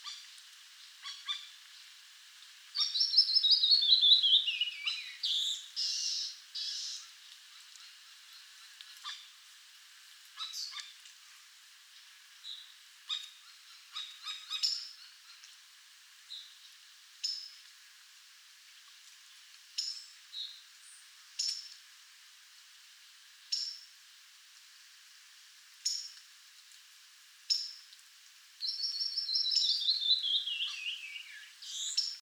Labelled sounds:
Canyon Wren (Catherpes mexicanus)